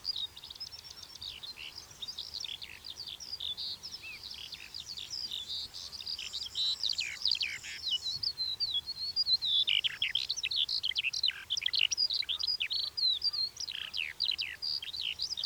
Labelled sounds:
Eurasian Skylark (Alauda arvensis)
- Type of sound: song